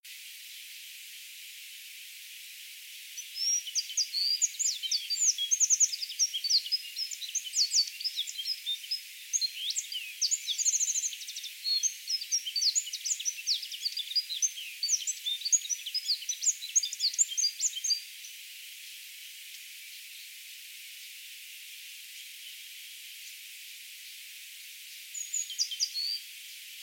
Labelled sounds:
Southern Citril (Crithagra hyposticta)
- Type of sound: song
- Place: Agoro Agu Forest Reserve, Lamwo, Northern Region, Uganda
- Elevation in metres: 1900
- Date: 2016-08-07 08:00
- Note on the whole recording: This bird was seen and was definitely a citril, but I'm not 100% confident about the species. [Note that the species identification was changed on 11 Sep 2018 from C. frontalis to C. hyposticta.]